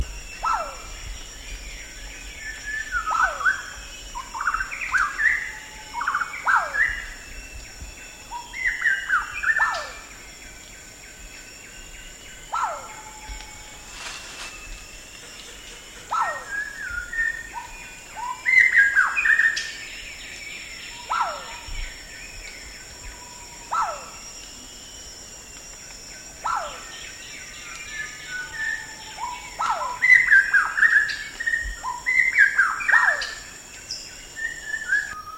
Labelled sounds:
Malayan Banded Pitta (Hydrornis irena)
- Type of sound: song
- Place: Taman Negara, Pahang, Malaysia
- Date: 1998-05-22
- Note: Previously published on AVoCet as AV5493. Certainty: 100%. ID determined by: not specifically indicated; recordist normally sees birds recorded and indicates if any question; distinctive. GPS: xeno-canto